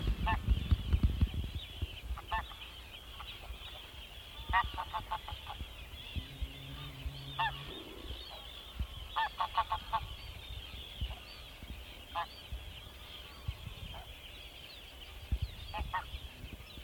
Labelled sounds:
Greylag Goose (Anser anser)
- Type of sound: call
- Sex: female
- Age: adult
- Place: Dalvik, Dalvíkurbyggð, Iceland
- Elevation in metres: 10
- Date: 2023-07-17 08:00